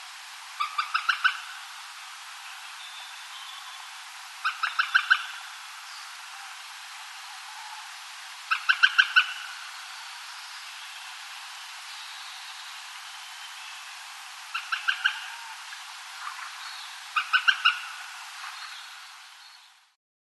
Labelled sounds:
Common Moorhen (Gallinula chloropus)